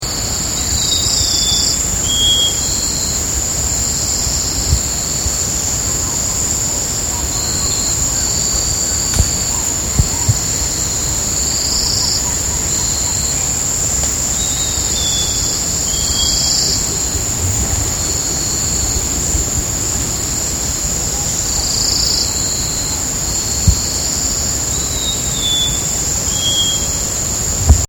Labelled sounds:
Biak Fantail (Rhipidura kordensis)
- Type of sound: song
- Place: Indonesia Sansundi, Biak, Papua, Indonesia
- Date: 1997-01-16 10:47